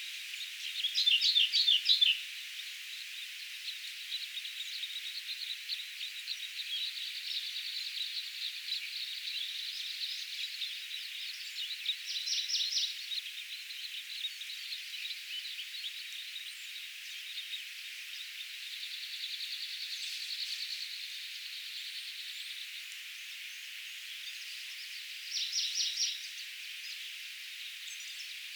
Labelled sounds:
Dusky Warbler (Phylloscopus fuscatus)
- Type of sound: song